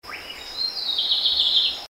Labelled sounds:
Forest White-eye (Zosterops stenocricotus)
- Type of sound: song
- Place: Mount Cameroon, Cameroon
- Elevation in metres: 1100
- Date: 2012-03-27